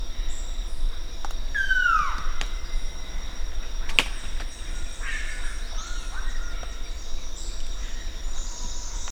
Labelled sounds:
Black-headed Berryeater (Carpornis melanocephala)
- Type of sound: song
- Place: Macarani, Bahia, Brazil
- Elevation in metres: 320
- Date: 2016-09-29 08:00